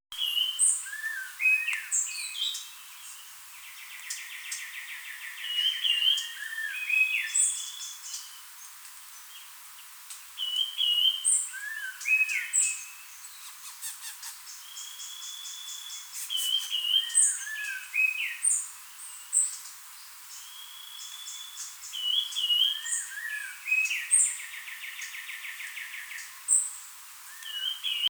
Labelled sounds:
Abyssinian Ground Thrush (Geokichla piaggiae)
- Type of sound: song
- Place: Mount Kenya Forest (near Kimunye), Mount Kenya Forest, Kirinyaga County, Kenya
- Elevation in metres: 2100
- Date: 2022-04-16 17:30
- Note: main singer seems to be some type of thrush, unfortunately I have no notes about what I have recorded at the time just above Castle Forest Lodge on the south slope of Mt. Kenya - current ID tentative, compare discussion